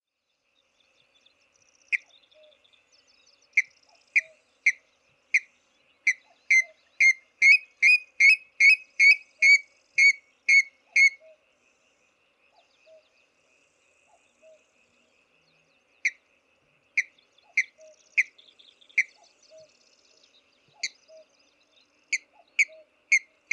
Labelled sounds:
Brown-cheeked Rail (Rallus indicus)
- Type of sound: song
- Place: Muraviovka Park, Russian Federation
- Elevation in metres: 120
- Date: 2016-06-17 21:06